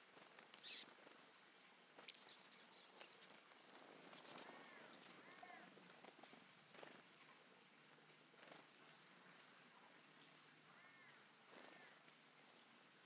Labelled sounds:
Long-tailed Tit (Aegithalos caudatus)